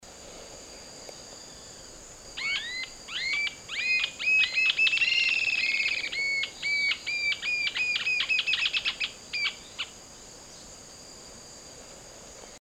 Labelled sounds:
White-chinned Jacamar (Galbula tombacea)
- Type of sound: song
- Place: Caño Lagunilla - Morelia, Caquetá, Colombia
- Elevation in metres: 240
- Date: 2021-12-12 15:30